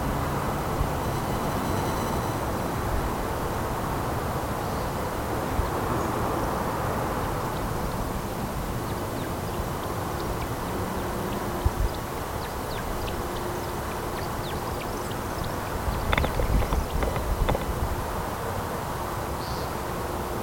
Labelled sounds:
American Woodcock (Scolopax minor)